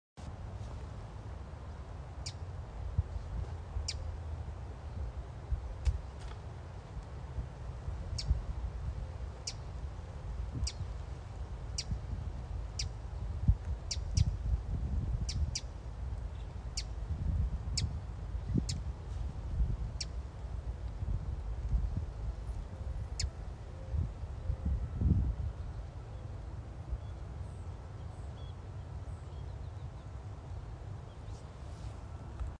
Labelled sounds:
Pacific Wren (Troglodytes pacificus)
- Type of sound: call
- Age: adult
- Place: La Mirada Community Park, Los Angeles County, California, United States
- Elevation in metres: 110
- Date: 2023-02-24 07:30